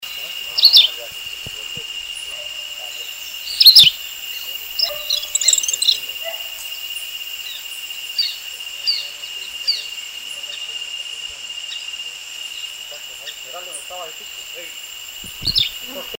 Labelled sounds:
Lesser Greenlet (Pachysylvia decurtata)
- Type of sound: call, song
- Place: Bosque del Rio Tigre Lodge, Osa Peninsula, Costa Rica
- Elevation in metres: 130
- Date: 2014-01-21 11:00
- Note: Two birds calling and chasing each other at one point